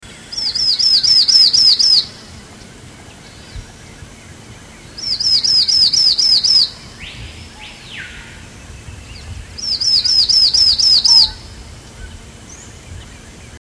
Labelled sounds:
Tooth-billed Wren (Odontorchilus cinereus)
- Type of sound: song
- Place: Cristalino Jungle Lodge, MT, Brazil
- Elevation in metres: 275
- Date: 2004-10-31 09:10
- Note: one of a few trill types of typical song